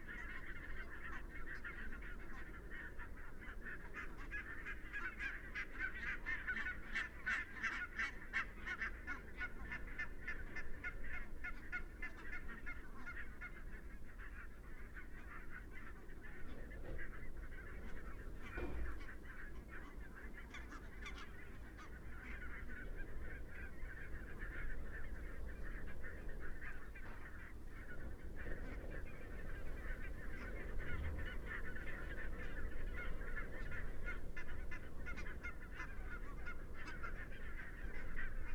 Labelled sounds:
Barnacle Goose (Branta leucopsis)